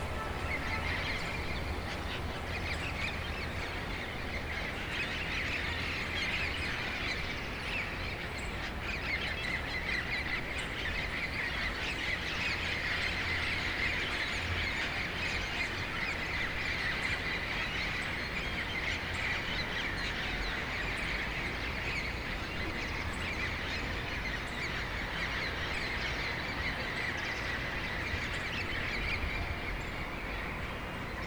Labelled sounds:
Orange-winged Amazon (Amazona amazonica)
- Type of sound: flight call
- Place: Jardim Icaraí, Niterói, Rio de Janeiro, Brazil
- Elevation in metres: 10
- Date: 2020-03-26 05:50
- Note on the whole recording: A flock of 67 birds flying over the hill, 500 metres far from me